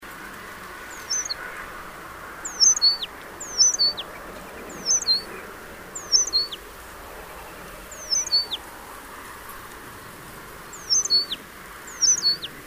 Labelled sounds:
Eurasian Penduline Tit (Remiz pendulinus)
- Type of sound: song
- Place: Sarnów Ponds (Stawy Sarnów koło Kucin), Poland
- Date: 2011-04-04 16:20